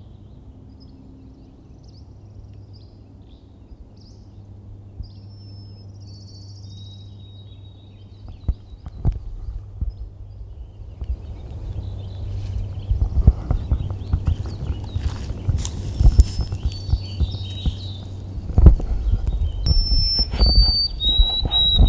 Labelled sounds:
White-throated Sparrow (Zonotrichia albicollis)